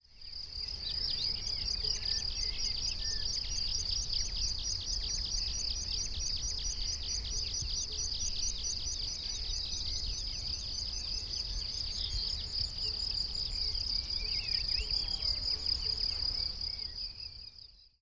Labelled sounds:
Meadow Pipit (Anthus pratensis)
- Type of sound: song
- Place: Collandres, Cantal, Auvergne-Rhône-Alpes, France
- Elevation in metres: 1100
- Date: 2017-05-23 08:50